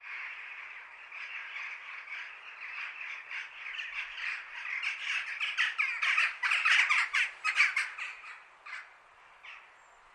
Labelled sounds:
Western Jackdaw (Coloeus monedula)
- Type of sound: flight call
- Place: Brederolaan, Eindhoven, Noord-Brabant, Netherlands
- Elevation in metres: 20
- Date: 2017-01-31 09:49